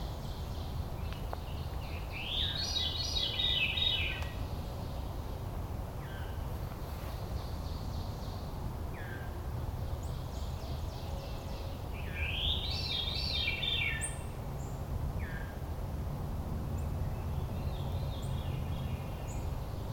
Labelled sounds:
Veery (Catharus fuscescens)